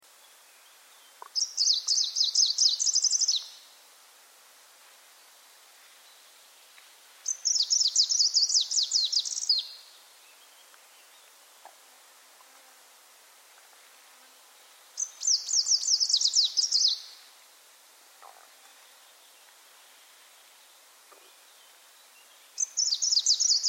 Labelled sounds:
Greenish Warbler (Phylloscopus trochiloides)
- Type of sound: song
- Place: Örskär, Uppland, Sweden
- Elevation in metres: 0
- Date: 2012-06-16 09:30